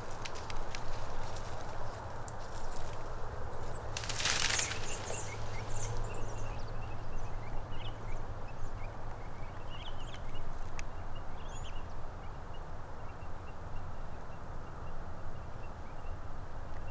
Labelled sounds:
Pine Grosbeak (Pinicola enucleator)